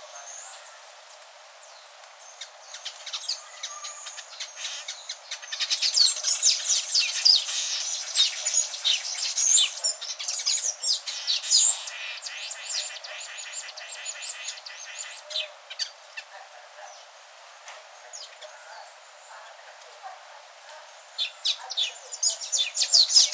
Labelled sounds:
Golden Palm Weaver (Ploceus bojeri)